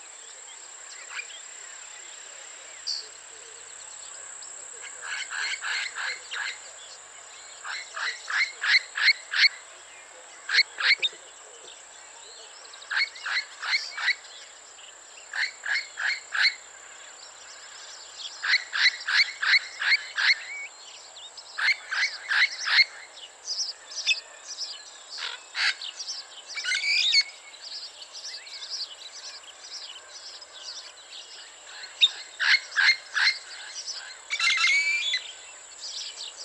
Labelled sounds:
Lilac-crowned Amazon (Amazona finschi)
- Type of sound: song
- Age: adult
- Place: Guadalupe Hidalgo, San Lorenzo Cacaotepec, Oaxaca, Mexico
- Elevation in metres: 1600
- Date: 2023-05-29 07:48